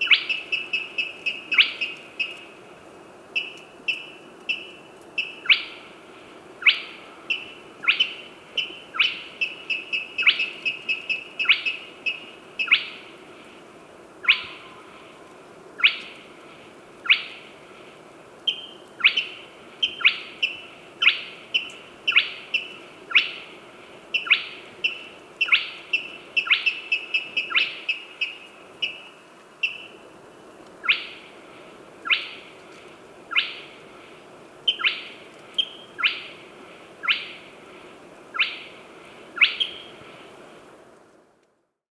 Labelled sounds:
Spotted Crake (Porzana porzana)
- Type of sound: song